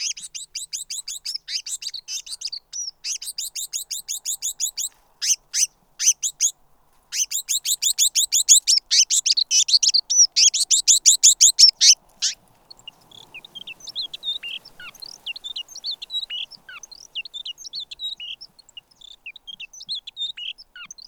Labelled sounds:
Timberline Wren (Thryorchilus browni)